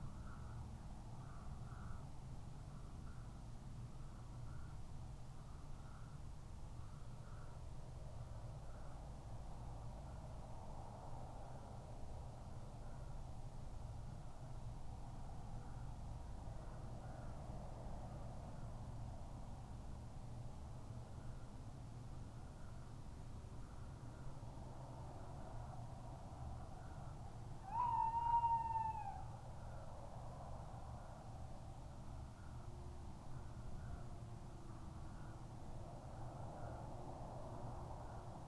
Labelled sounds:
Tawny Owl (Strix aluco)
- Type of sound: call